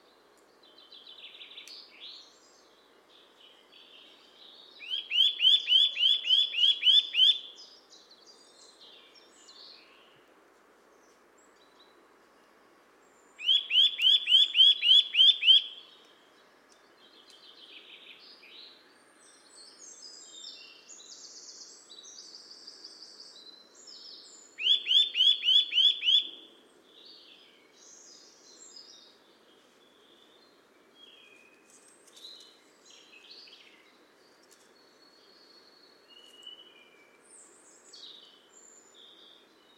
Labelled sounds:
Eurasian Nuthatch (Sitta europaea)
- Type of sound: song